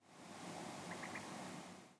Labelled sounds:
Common Moorhen (Gallinula chloropus)
- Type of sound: nocturnal flight call
- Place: Cordes-sur-Ciel, Tarn, Occitanie, France
- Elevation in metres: 280
- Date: 2020-05-09 22:30